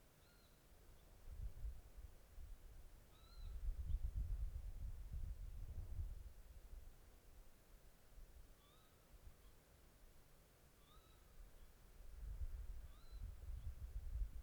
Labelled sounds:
Northern Lapwing (Vanellus vanellus)
- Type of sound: nocturnal flight call